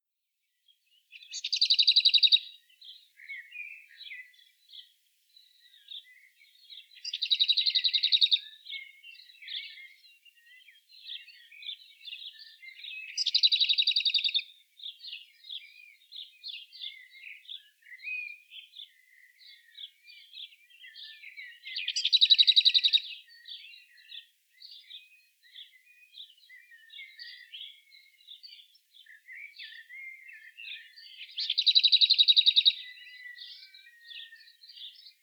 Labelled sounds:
Lesser Whitethroat (Curruca curruca)
- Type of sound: song
- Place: Neuve-Église, Bas-Rhin, Grand Est, France
- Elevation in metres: 300
- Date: 2017-04-18 06:22